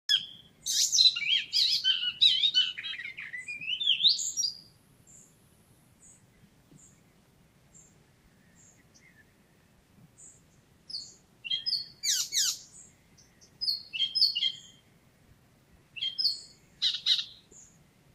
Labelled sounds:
Icterine Warbler (Hippolais icterina)
- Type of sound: song
- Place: Oder-Spree (near Spreenhagen), Brandenburg, Germany
- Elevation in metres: 40
- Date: 2015-07-12 04:25